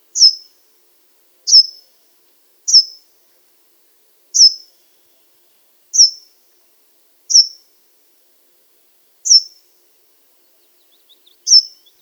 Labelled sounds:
Brambling (Fringilla montifringilla)
- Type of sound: call